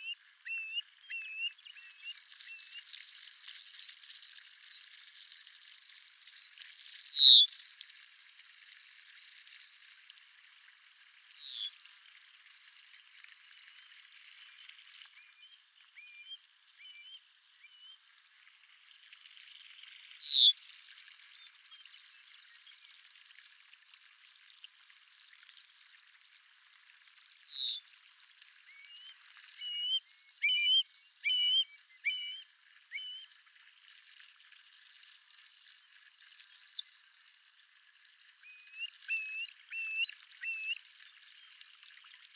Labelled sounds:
Red-winged Blackbird (Agelaius phoeniceus)